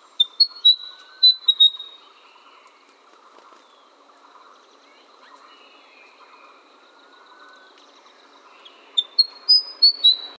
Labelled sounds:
White-throated Fantail (Rhipidura albicollis)
- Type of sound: song